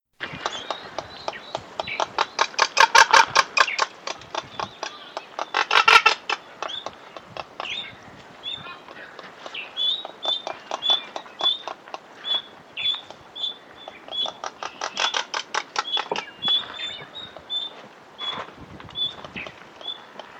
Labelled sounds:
Red-footed Booby (Sula sula)
- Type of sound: call
- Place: Isla Genovesa, Galapagos, Ecuador
- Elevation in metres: 30
- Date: 2012-11-12 09:30
- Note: Call from a male building a nest. Female nearby